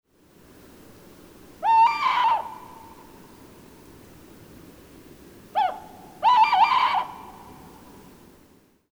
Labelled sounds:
Tawny Owl (Strix aluco)
- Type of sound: song
- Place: Argilly, Côte-d'Or, Burgandy, France
- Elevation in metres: 220
- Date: 2013-12-26 19:00
- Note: It would be a young male